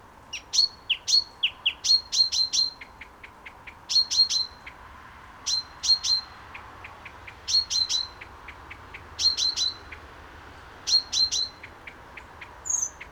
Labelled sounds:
Blyth's Reed Warbler (Acrocephalus dumetorum)
- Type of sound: song
- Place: Riser bro, Hobøl kommune, Østfold, Norway
- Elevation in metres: 50
- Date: 2017-06-18 01:00